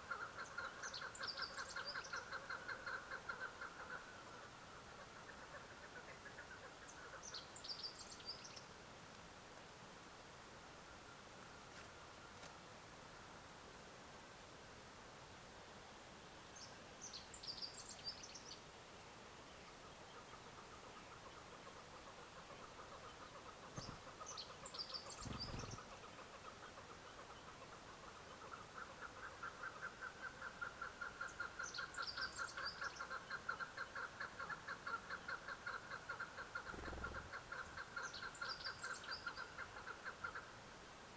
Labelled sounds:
Chukar Partridge (Alectoris chukar)
- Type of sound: song